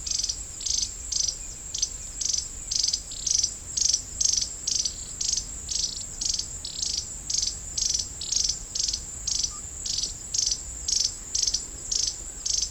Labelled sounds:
Long-billed Crombec (Sylvietta rufescens)
- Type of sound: call